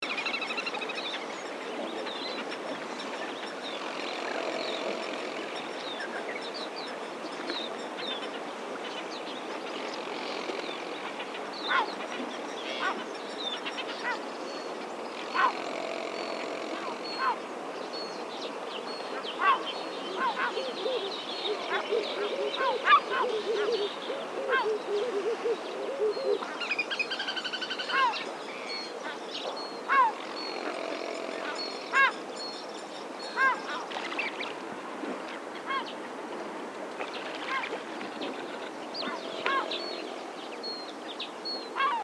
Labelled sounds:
Maccoa Duck (Oxyura maccoa)
- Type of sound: call, song
- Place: Langebaan Country Estate, Western Cape, South Africa
- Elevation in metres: 10
- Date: 2017-10-02 08:00
- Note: The strange snoring call of this species. A male displaying by holding his neck out, tail spread and body low in the water